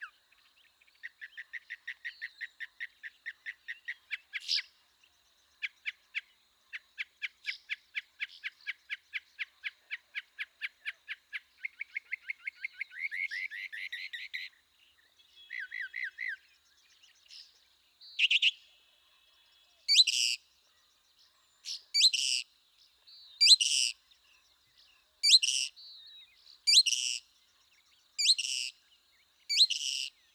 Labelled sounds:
Northern Mockingbird (Mimus polyglottos)